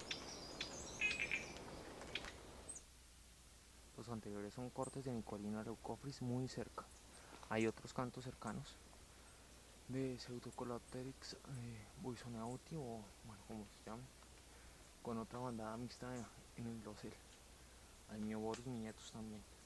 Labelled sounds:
Grey-breasted Wood Wren (Henicorhina leucophrys)